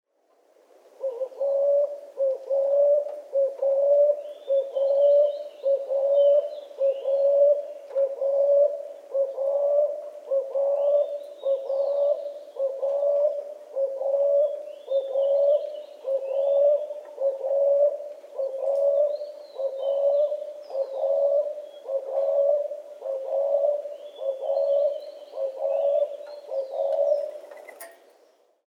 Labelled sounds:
Spotted Dove (Spilopelia chinensis)
- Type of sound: song
- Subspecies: chinensis
- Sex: male
- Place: Tianlin Community, Shanghai, China
- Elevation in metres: 10
- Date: 2021-06-04 07:00